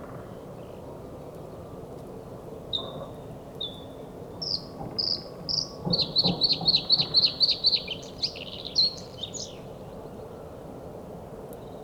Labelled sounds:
Bluethroat (Luscinia svecica)
- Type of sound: song